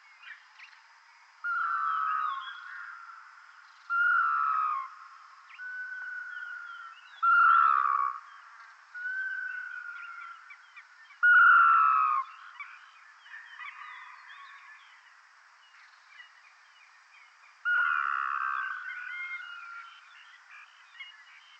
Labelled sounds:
White-shouldered Ibis (Pseudibis davisoni)
- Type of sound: call
- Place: Tmat Boey, Preah Vihear Province, Cambodia
- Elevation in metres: 70
- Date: 2015-03-05 17:30
- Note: calls from a flock of birds that were gathering before going to roost